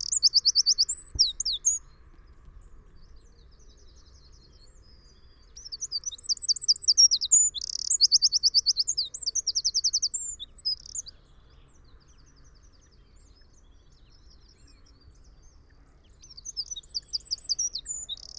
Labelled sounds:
Eurasian Wren (Troglodytes troglodytes)
- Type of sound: song